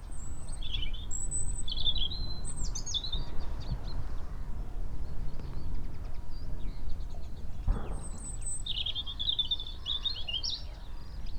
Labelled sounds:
European Robin (Erithacus rubecula)
- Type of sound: song